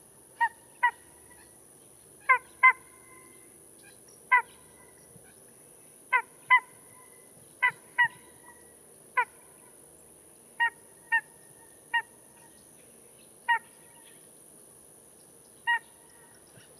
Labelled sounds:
Pied-billed Grebe (Podilymbus podiceps)